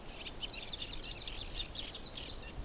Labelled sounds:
Dead Sea Sparrow (Passer moabiticus)
- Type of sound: song
- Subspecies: moabiticus
- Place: Birecik, Birecik, Şanlıurfa, Turkey
- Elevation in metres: 340
- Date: 2011-05-03